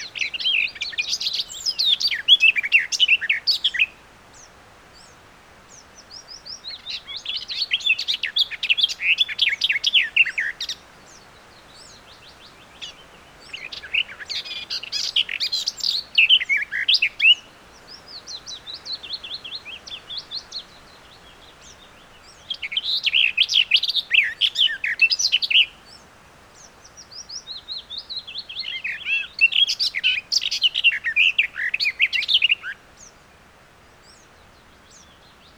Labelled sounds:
Garden Warbler (Sylvia borin)